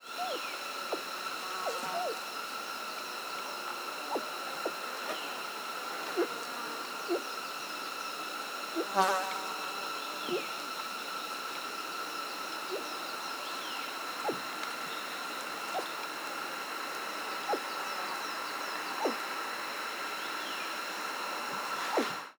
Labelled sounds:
Mikado Pheasant (Syrmaticus mikado)
- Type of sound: call
- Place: Yushan National Park, Taiwan
- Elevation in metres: 2400
- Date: 2017-09-29 10:00